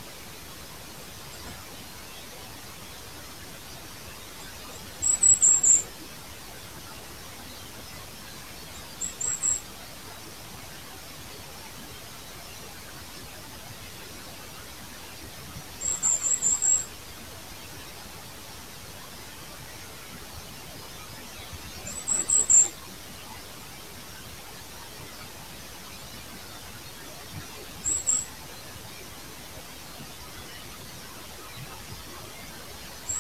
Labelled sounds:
Goldcrest (Regulus regulus)
- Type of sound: call